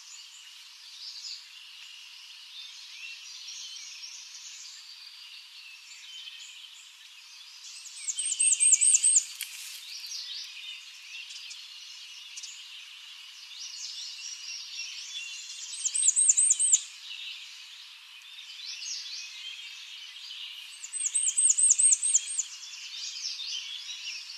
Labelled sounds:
Cape May Warbler (Setophaga tigrina)
- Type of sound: song